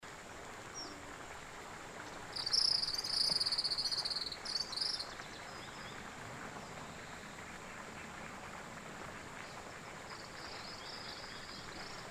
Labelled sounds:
Tropical Kingbird (Tyrannus melancholicus)
- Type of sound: call
- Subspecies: satrapa
- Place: San Bernardino National Wildlife Refuge, Cochise County, Arizona, United States
- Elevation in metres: 1100
- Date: 2011-07-06 06:15
- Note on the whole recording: first recording on this date; loud water inflow; rather long calls